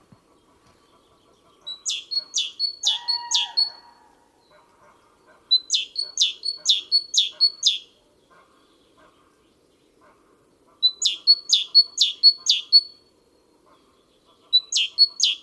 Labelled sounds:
Great Tit (Parus major)
- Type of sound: song